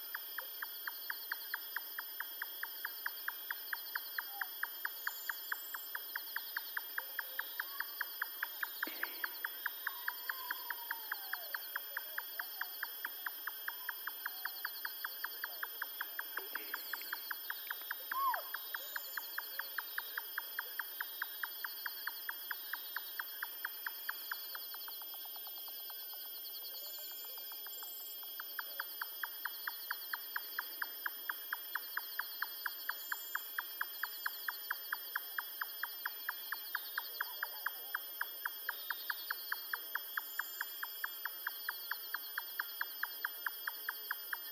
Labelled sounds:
Swamp Nightjar (Caprimulgus natalensis)
- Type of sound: song